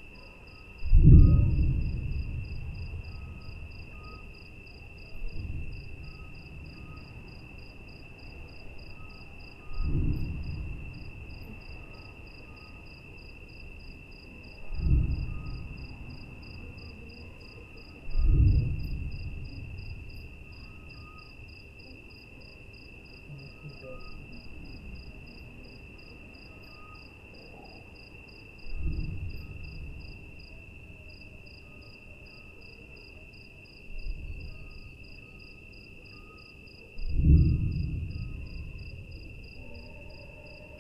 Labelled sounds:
Eurasian Scops Owl (Otus scops)
- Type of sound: song